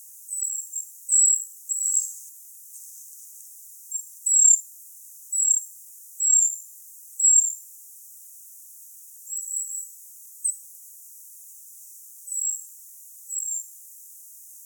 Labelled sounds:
Eurasian Treecreeper (Certhia familiaris)
- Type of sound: call
- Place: Gmina Białowieża (near Teremiski), Powiat hajnowski, Podlaskie, Poland
- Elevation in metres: 150
- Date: 2016-07-16 10:30